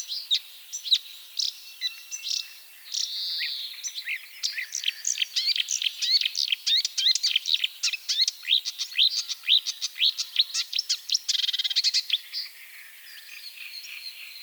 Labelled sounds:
Marsh Warbler (Acrocephalus palustris)
- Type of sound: song